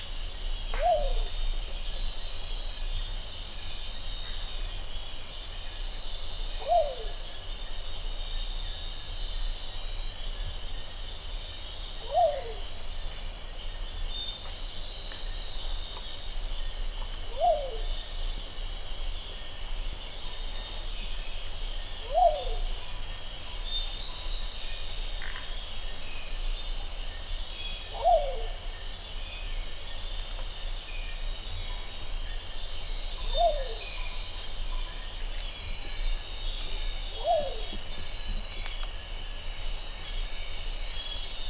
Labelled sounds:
Long-tailed Potoo (Nyctibius aethereus)
- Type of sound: song